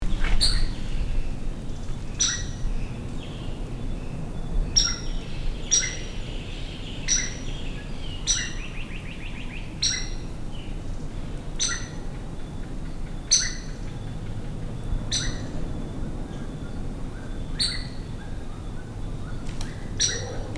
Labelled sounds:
Groove-billed Ani (Crotophaga sulcirostris)
- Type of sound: call
- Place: Guanacaste, Costa Rica
- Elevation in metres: 10
- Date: 2014-08-01 06:30